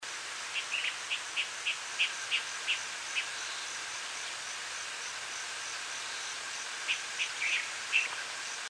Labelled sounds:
Fuscous Flycatcher (Cnemotriccus fuscatus)
- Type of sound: call
- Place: Bopiranga, Itanhaém, São Paulo, Brazil
- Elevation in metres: 10
- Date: 1989-12-02 9:00